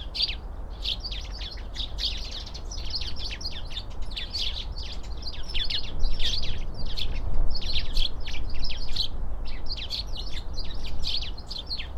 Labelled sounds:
Eurasian Tree Sparrow (Passer montanus)